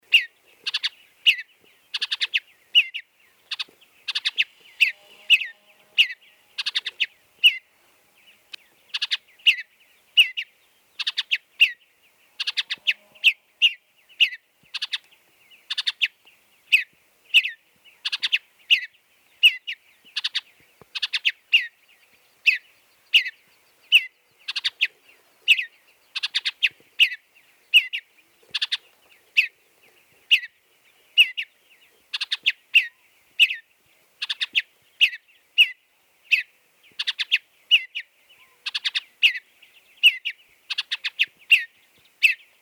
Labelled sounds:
Western Bluebird (Sialia mexicana)
- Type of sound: call, dawn song
- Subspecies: anabelae
- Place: Laguna Hanson, Sierra Juarez, Mexico
- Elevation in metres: 1600
- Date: 2006-05-12 05:15